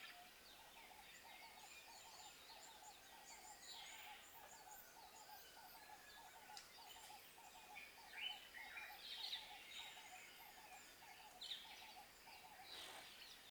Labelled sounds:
Vinaceous Dove (Streptopelia vinacea)
- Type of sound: song